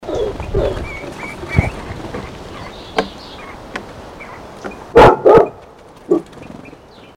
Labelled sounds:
Eurasian Bullfinch (Pyrrhula pyrrhula)
- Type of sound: conflict
- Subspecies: pyrrhula
- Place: Yakutsk, Gorod Yakutsk, Sakha (Yakutiya) Republits, Russian Federation
- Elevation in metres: 110
- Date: 2015-06-17 10:30